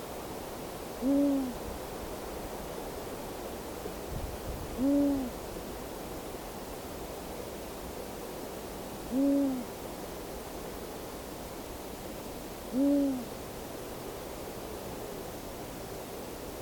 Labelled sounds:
Long-eared Owl (Asio otus)
- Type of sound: song